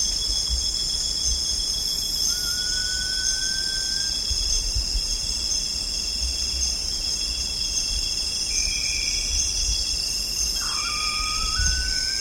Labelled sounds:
Sunda Frogmouth (Batrachostomus cornutus)
- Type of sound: song